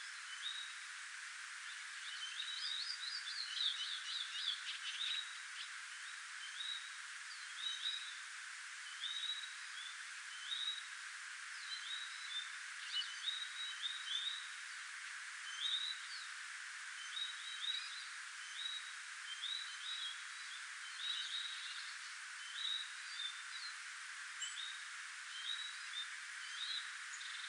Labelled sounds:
Eurasian Siskin (Spinus spinus)